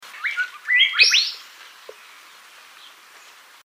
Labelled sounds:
Baliem Whistler (Pachycephala balim)
- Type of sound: call?
- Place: Baliem Valley, Indonesia
- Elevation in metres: 3400
- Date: 2009-07-27
- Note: This ID of this recording has not yet been independently confirmed noted down as 'Golden Whistler'